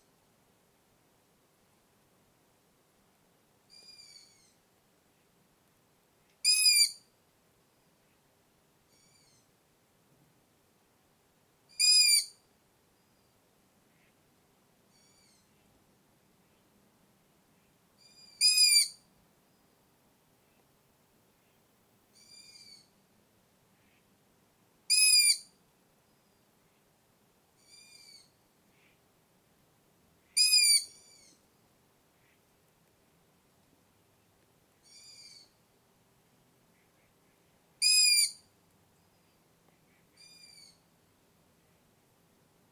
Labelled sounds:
Long-eared Owl (Asio otus)
- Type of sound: begging call